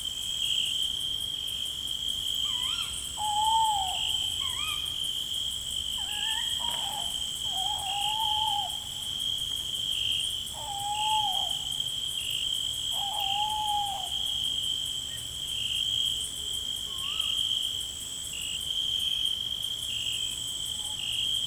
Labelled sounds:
Tawny Owl (Strix aluco)